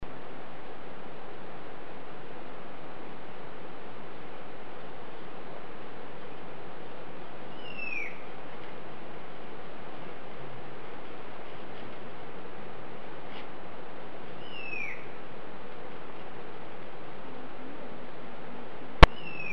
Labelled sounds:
Ocellated Tapaculo (Acropternis orthonyx)
- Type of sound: song
- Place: Rio Blanco, Manizales, Caldas, Colombia
- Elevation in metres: 2400
- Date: 2007-11-10 09:10